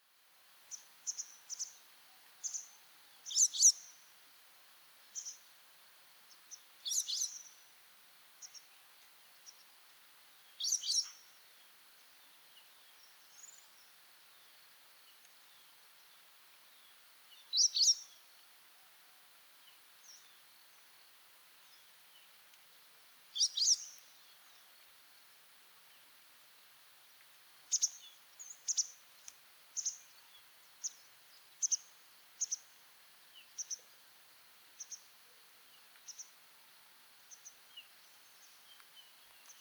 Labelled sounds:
White Wagtail (Motacilla alba)
- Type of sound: call, flight call
- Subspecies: leucopsis
- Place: Boun Neua SW, Phongsaly, Laos
- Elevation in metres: 950
- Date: 2023-11-27 06:45